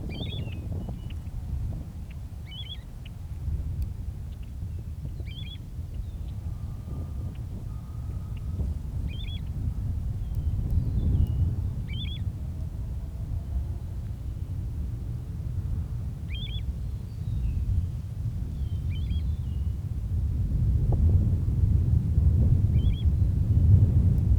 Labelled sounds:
American Golden Plover (Pluvialis dominica)
- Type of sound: flight call
- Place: Lake Charles, Calcasieu Parish, Louisiana, United States
- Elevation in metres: 0
- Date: 2024-03-19 09:00
- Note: Unmodified recording of unseen bird calling as it flew overhead. A flock of Greater Yellowlegs had been moving from place to place in an adjacent field as I hiked along road. There is standing water in many fields nearby after heavy thunderstorms in the previous days. I had tried to get a recording of American Golden Plovers at Lacassine a few days ago, when there were many there, but conditions were too windy and the recordings were poor. This bird flew overhead though out of sight when recording conditions were good. Temp. 49 degrees with little wind. Its sonogram matches Nathan Pieplow's (p.129) Pleewee call of the American Golden Plover exactly in form and pitch